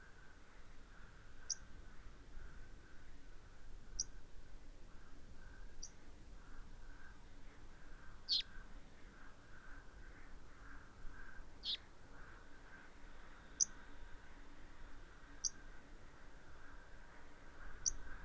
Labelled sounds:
Corn Bunting (Emberiza calandra)
- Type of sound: call
- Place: Ryedale District (near Helperthorpe), North Yorkshire, England, United Kingdom
- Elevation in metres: 110
- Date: 2015-07-27 06:27